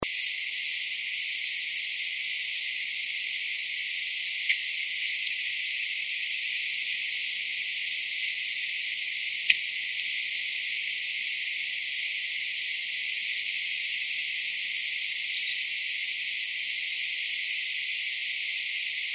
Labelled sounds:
Green-tailed Goldenthroat (Polytmus theresiae)
- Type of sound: song
- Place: Trairão, Para, Brazil
- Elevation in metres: 110
- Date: 2012-07-23 08:00